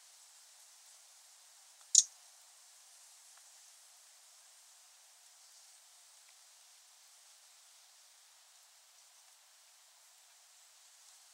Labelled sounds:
Eurasian Wren (Troglodytes troglodytes)